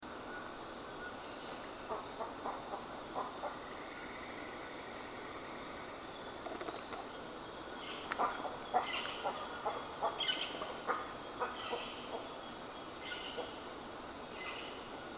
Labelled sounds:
Boat-billed Heron (Cochlearius cochlearius)
- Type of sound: call
- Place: Carauari, State of Amazonas, Brazil
- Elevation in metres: 90
- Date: 2015-07-28 07:30